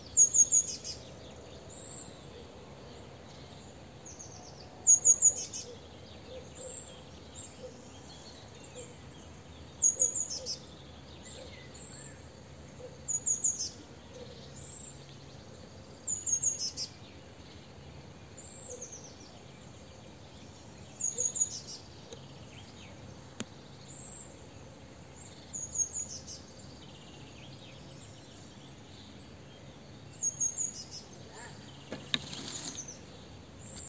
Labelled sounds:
Eurasian Blue Tit (Cyanistes caeruleus)
- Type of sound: song